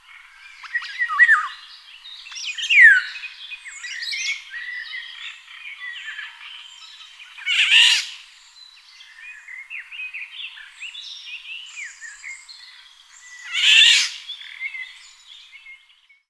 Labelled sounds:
Eurasian Golden Oriole (Oriolus oriolus)
- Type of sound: song